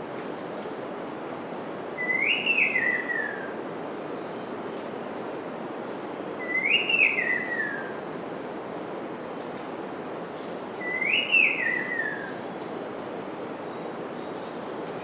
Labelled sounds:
Slate-colored Grosbeak (Saltator grossus)
- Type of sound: song